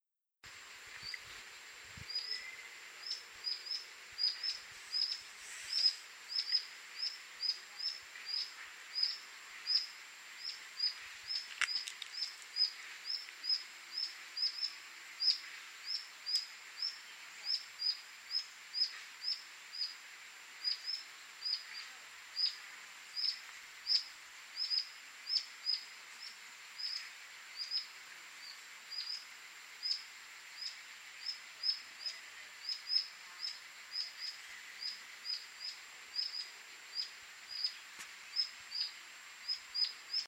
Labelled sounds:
Semicollared Flycatcher (Ficedula semitorquata)
- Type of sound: call
- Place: Ioannina (near Chionades), Epirus, Decentralized Administration of Epirus and Western Macedonia, Greece
- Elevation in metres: 1100
- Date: 2019-08-07 10:18
- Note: I am not absolutely sure. I saw the birds moving in the canopy, but I am not 100% sure. There was a female feeding a juvenile The species is breeding in the area and moreover I heard some recording in here that were similar, so my call is Ficedula semitorquata. Any opinion is welcome!